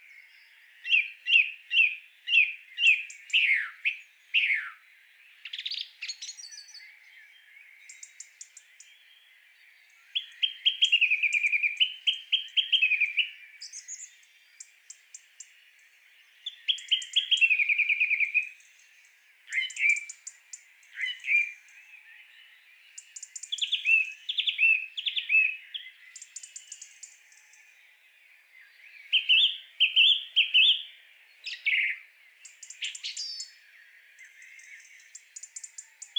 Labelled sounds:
Song Thrush (Turdus philomelos)
- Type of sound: song